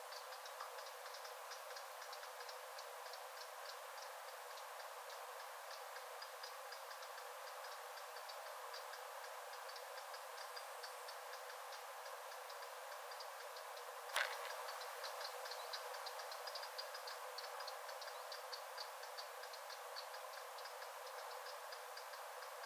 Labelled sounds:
Eurasian Blackcap (Sylvia atricapilla)
- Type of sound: alarm call